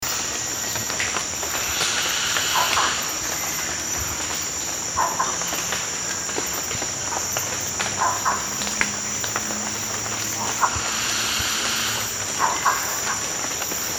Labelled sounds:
Tan-capped Catbird (Ailuroedus geislerorum)
- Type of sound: call
- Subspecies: geislerorum
- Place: Nimbokrang, Papua, Indonesia
- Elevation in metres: 70
- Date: 2014-07-27 06:56